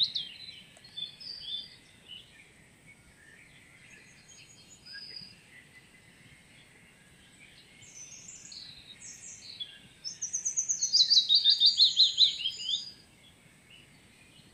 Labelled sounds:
Willow Warbler (Phylloscopus trochilus)
- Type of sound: song